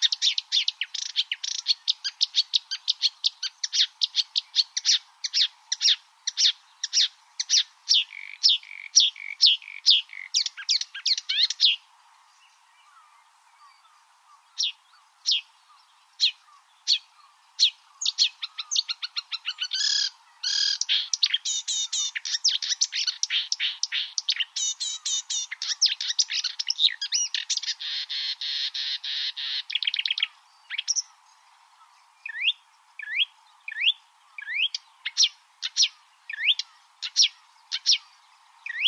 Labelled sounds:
Marsh Warbler (Acrocephalus palustris)
- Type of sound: song